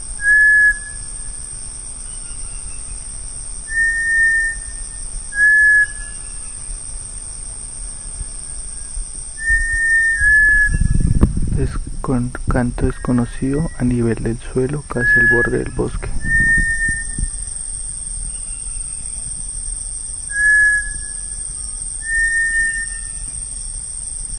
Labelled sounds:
Cinereous Tinamou (Crypturellus cinereus)
- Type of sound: song